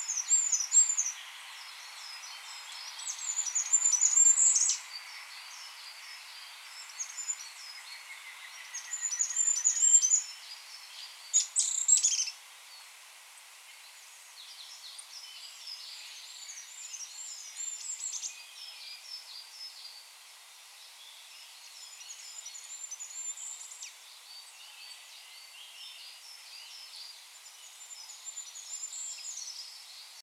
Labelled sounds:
Goldcrest (Regulus regulus)
- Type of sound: song